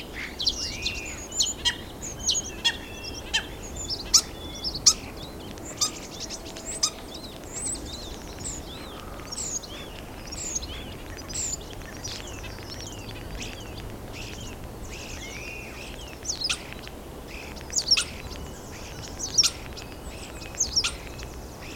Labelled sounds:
Common Starling (Sturnus vulgaris)